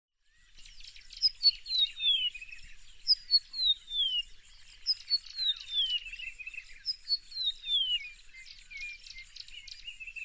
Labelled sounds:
Short-winged Cisticola (Cisticola brachypterus)
- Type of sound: song
- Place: Murchison falls National Park, Uganda
- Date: 2022-06-16 08:00